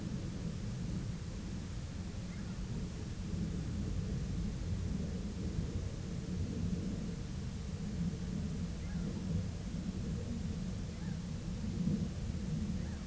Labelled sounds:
Mediterranean Gull (Ichthyaetus melanocephalus)
- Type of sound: call, flight call
- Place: Preux-au-Bois, Nord, Hauts-de-France, France
- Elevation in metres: 150
- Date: 2019-03-20 21:38